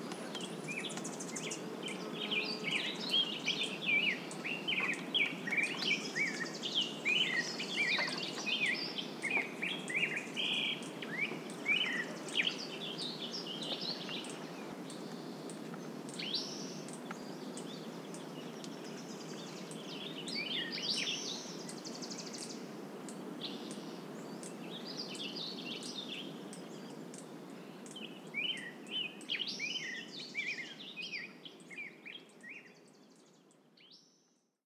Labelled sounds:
Black-headed Grosbeak (Pheucticus melanocephalus)
- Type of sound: song